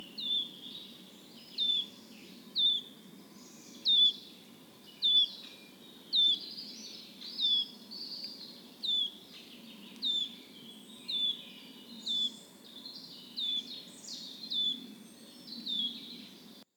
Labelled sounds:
Wood Warbler (Phylloscopus sibilatrix)
- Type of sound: call
- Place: Beloeil, Hainaut, Région wallonne, Belgium
- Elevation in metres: 80
- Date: 2016-05-12 20:30
- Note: Telinga Pro 5 Unedited record (HP 200 Hz)